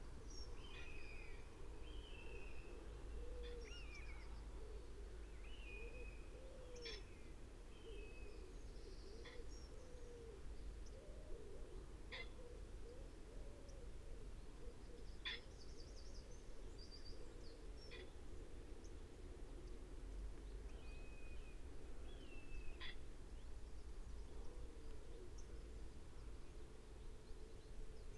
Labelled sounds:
Common Buzzard (Buteo buteo)
- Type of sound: call, flight call
- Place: Ryedale District (near West Lutton), North Yorkshire, England, United Kingdom
- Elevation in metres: 100
- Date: 2021-08-18 07:34